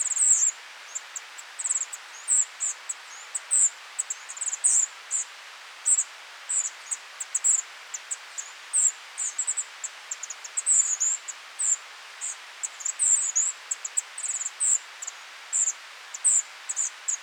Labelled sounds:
Madeira Firecrest (Regulus madeirensis)
- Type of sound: call